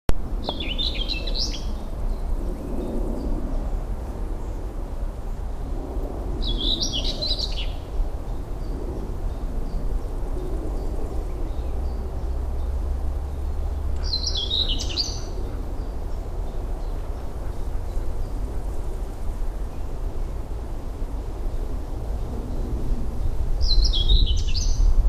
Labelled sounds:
Common Whitethroat (Curruca communis)
- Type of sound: song
- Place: Dahme-Spreewald (near Heidesee), Brandenburg, Germany
- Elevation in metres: 30
- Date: 2013-06-24 16:30